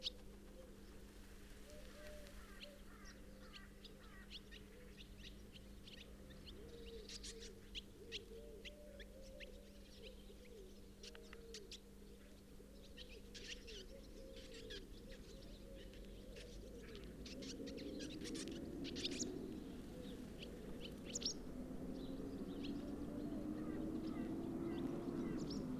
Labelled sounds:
Barn Swallow (Hirundo rustica)
- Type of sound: alarm call, call
- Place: Ryedale District (near Helperthorpe), North Yorkshire, England, United Kingdom
- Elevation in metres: 80
- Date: 2015-08-17 06:04